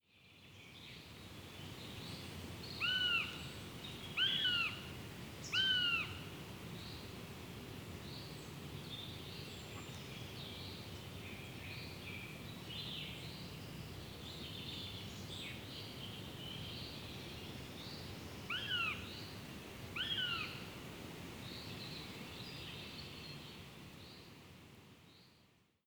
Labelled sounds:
Northern Goshawk (Accipiter gentilis)
- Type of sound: call
- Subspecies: gentilis
- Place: Naturpark Stromberg-Heuchelberg, Baden-Württemberg, Germany
- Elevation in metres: 400
- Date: 2020-05-17 09:33
- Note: Unattended recording from frequently used forest track in mixed forest. Equipment: Sony PCM-D100. Not exact location due to conservation. Under the wings of Northern Goshawk - Soundscapes